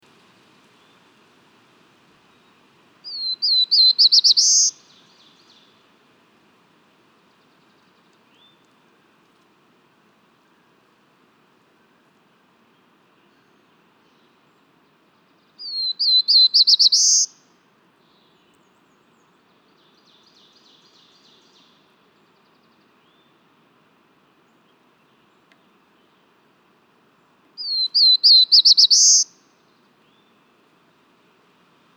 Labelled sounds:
Black-throated Blue Warbler (Setophaga caerulescens)
- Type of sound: song
- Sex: male
- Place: Lancy Brook Wetlands Brookline / Mason, Hillsborough County, New Hampshire, United States
- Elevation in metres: 110
- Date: 2020-05-16 09:30